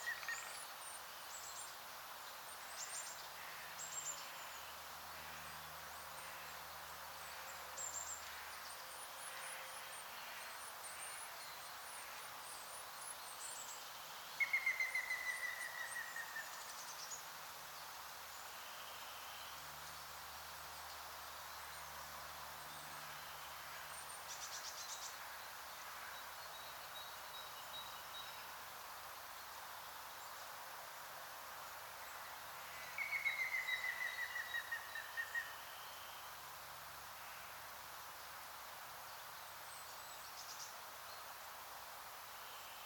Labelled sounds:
Grey-headed Woodpecker (Picus canus)
- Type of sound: song